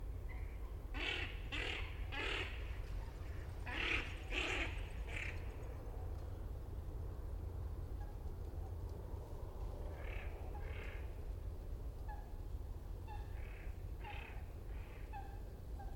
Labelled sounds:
Common Pochard (Aythya ferina)
- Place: Arrondissement du Blanc (near Sainte-Gemme), Indre, Centre-Val de Loire, France
- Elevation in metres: 100
- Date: 2021-03-05